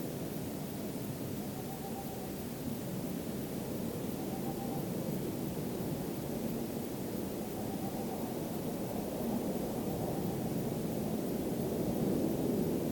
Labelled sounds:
Boreal Owl (Aegolius funereus)